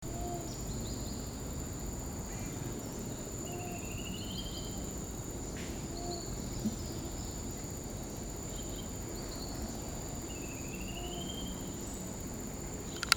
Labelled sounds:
Grey-headed Dove (Leptotila plumbeiceps)
- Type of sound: song
- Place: Lancetilla Botanical Gardens (Tela), Honduras
- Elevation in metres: 30
- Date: 2017-10-05 14:30